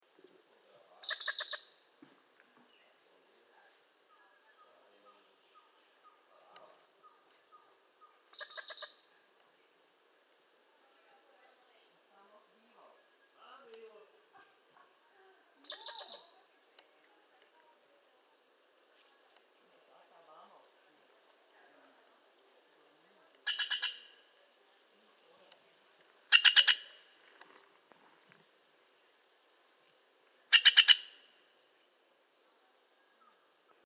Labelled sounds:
Tufted Jay (Cyanocorax dickeyi)
- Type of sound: call
- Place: Reserva de la Chara Pinta (Tufted Jay Preserve), Sinaloa, Mexico
- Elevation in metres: 2100
- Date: 2019-04-20 13:41
- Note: two types of call from high an oak tree; good of jay, but some human voices